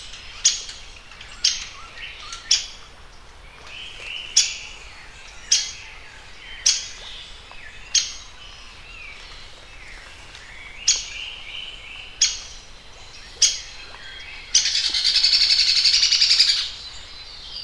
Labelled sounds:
Ladder-backed Woodpecker (Dryobates scalaris)
- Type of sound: call
- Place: La Maria, Colima, Mexico
- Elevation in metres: 1200
- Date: 2002-03-27 12:00
- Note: ID certainty 100%. (Archiv. tape 143 side A track 1 seq. A)